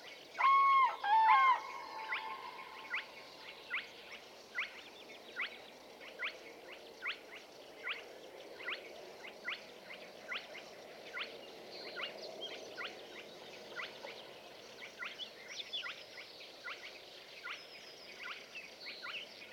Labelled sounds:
Common Crane (Grus grus)